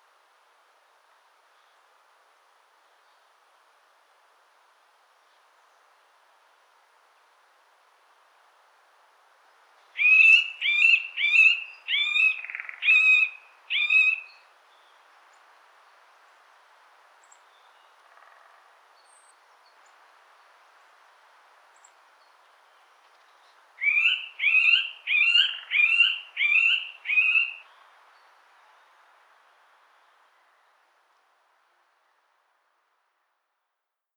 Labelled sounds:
Middle Spotted Woodpecker (Dendrocoptes medius)
- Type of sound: call